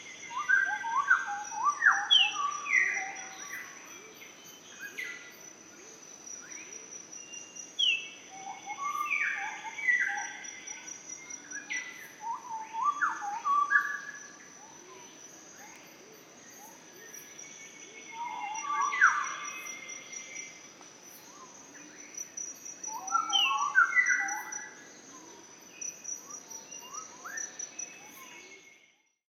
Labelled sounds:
Rusty Pitohui (Pseudorectes ferrugineus)
- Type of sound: song